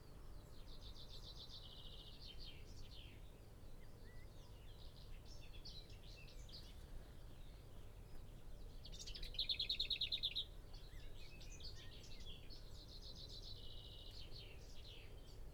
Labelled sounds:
Lesser Whitethroat (Curruca curruca)